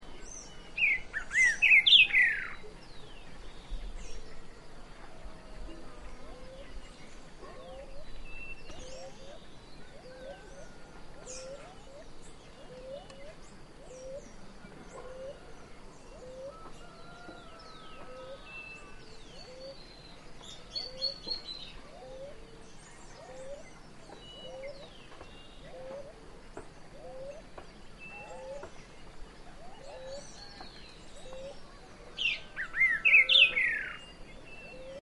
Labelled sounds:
Streaked Saltator (Saltator striatipectus)
- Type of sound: song
- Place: Hacienda Limon, Cajamarca, Peru
- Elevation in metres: 2000
- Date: 2011-05-13 07:15
- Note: Singing from lower branch in a 10m high tree near the main road into 'town'. Two strophes